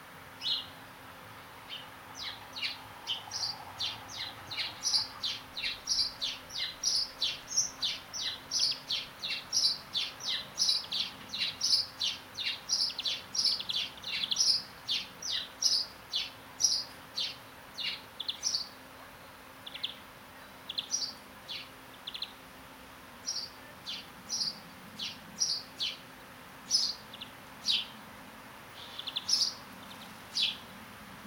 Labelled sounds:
House Sparrow (Passer domesticus)
- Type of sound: call, song
- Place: Bodegraven, Bodegraven-Reeuwijk, Zuid-Holland, Netherlands
- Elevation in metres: 0
- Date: 2020-05-26 20:22